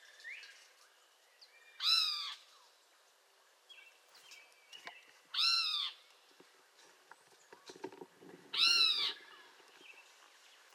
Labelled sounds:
Spotted Towhee (Pipilo maculatus)
- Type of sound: call